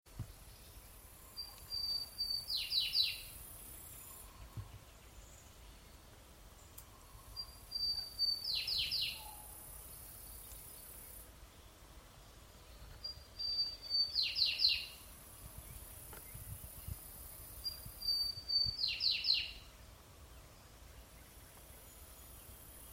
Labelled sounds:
Brown Emutail (Bradypterus brunneus)
- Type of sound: song
- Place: Vohiparara trail, Ranomafana NP, Fianarantsoa Prov., Madagascar
- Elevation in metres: 1100